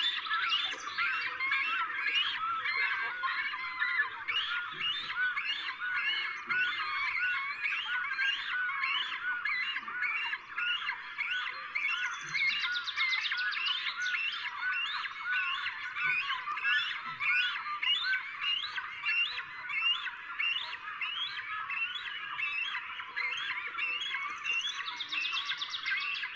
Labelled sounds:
Great Cormorant (Phalacrocorax carbo)